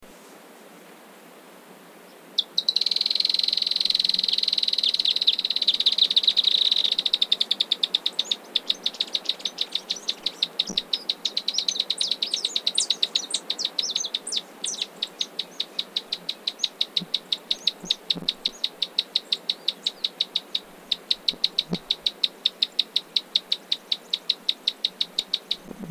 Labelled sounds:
Firewood-gatherer (Anumbius annumbi)
- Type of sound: song
- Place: PARNA da Lagoa do Peixe, Tavares, Rio Grande do Sul, Brazil
- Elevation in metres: 0
- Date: 2013-01-09 11:30